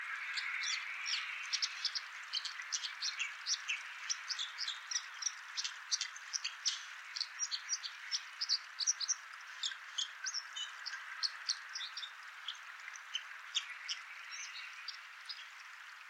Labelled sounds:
White-throated Dipper (Cinclus cinclus)
- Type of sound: song
- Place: Kvaløysletta, Tromsø, Troms, Norway
- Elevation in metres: 1
- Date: 2017-03-03 16:00
- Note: Zoom H5 and Telinga stereo Pro-x ab. 30 meter distance . Bird sitting on snow and ice close to waters edge singing. Clear skies and -8 Celsius! Filtered 1500Hz lowest parts and 4dB Noisereduction. Same bird as XC357605